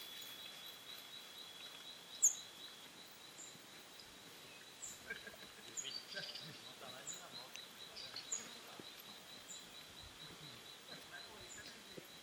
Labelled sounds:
Red-legged Honeycreeper (Cyanerpes cyaneus)
- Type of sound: call
- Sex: male
- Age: adult
- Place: Balneário Santo Antônio, Serra Dourada, Goiás-GO, Brazil
- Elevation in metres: 600
- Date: 2022-12-23 8:33
- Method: in the hand